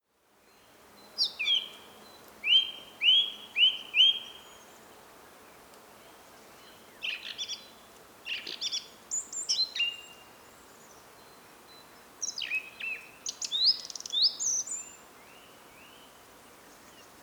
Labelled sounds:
Song Thrush (Turdus philomelos)
- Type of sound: song
- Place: Naturpark Stromberg-Heuchelberg, Baden-Württemberg, Germany
- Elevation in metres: 340
- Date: 2017-03-03 14:25